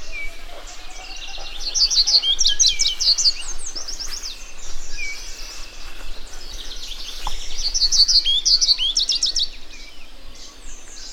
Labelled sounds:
American Goldfinch (Spinus tristis)
- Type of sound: song